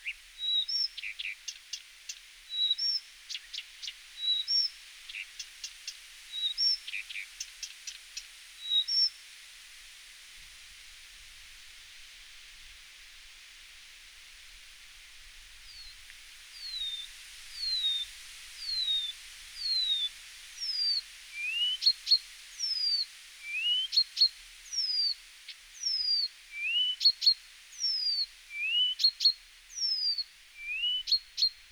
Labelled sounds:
Blyth's Reed Warbler (Acrocephalus dumetorum)
- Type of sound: song